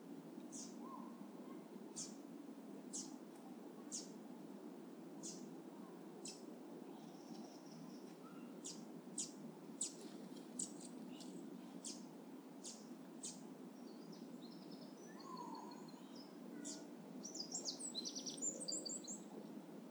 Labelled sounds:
Eurasian Wren (Troglodytes troglodytes)
- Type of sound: call, song
- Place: Bobingen / Schwettinger -in Bayern, Germany
- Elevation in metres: 516
- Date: 2018-11-19